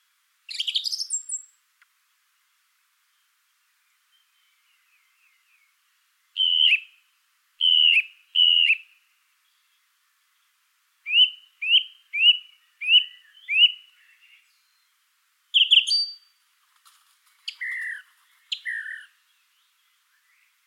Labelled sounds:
Song Thrush (Turdus philomelos)
- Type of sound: song